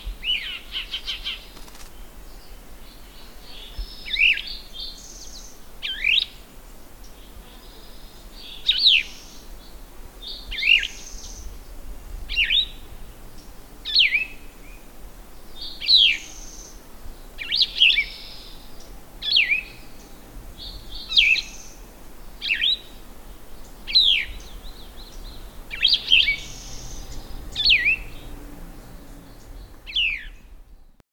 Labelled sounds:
Plumbeous Vireo (Vireo plumbeus)
- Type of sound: song